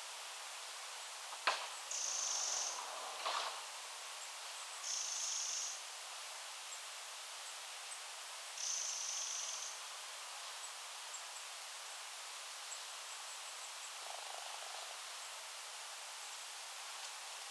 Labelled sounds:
Goldcrest (Regulus regulus)